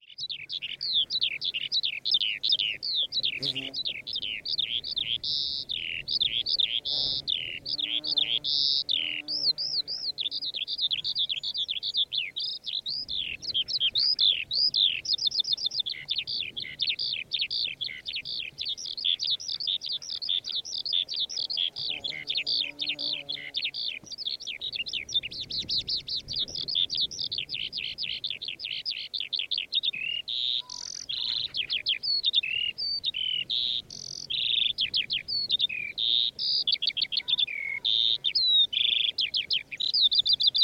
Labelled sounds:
Eurasian Skylark (Alauda arvensis)
- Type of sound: song
- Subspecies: intermedia
- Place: Muraviovka Park, Russian Federation
- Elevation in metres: 120
- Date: 2016-06-06 09:31